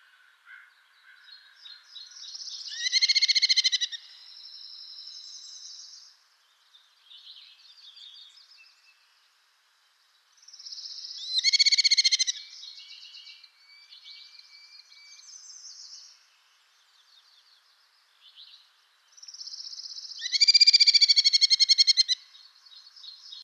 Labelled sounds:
Merlin (Falco columbarius)
- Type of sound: call